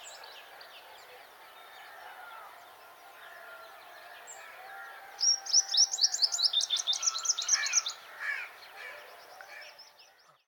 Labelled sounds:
Purple Sunbird (Cinnyris asiaticus)
- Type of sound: call